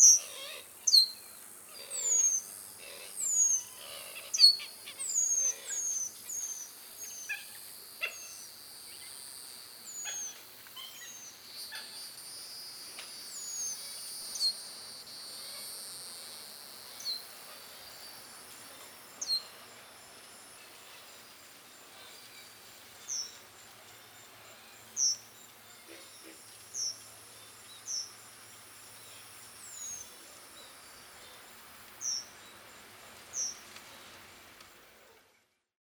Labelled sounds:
Red-winged Blackbird (Agelaius phoeniceus)